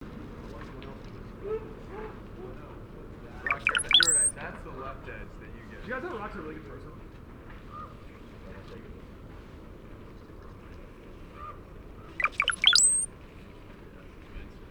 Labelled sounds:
Brown-headed Cowbird (Molothrus ater)
- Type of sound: song
- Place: Grand Canyon Village, Coconino County, Arizona, United States
- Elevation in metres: 2200
- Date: 2018-05-25 15:00